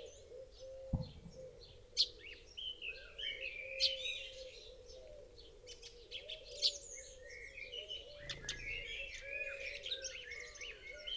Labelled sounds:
Eurasian Tree Sparrow (Passer montanus)